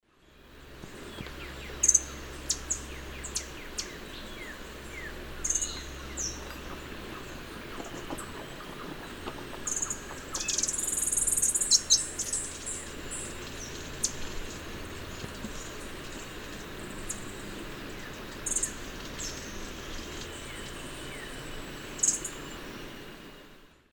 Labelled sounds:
Ashy-throated Bush Tanager (Chlorospingus canigularis)
- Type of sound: call, song
- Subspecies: signatus
- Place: Napo: km 11.6 Narupa-Loreto road, Ecuador
- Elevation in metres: 1275